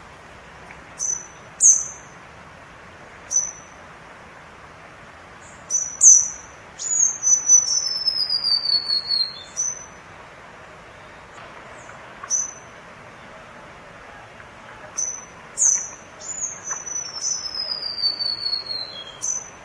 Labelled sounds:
White-rimmed Warbler (Myiothlypis leucoblephara)
- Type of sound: song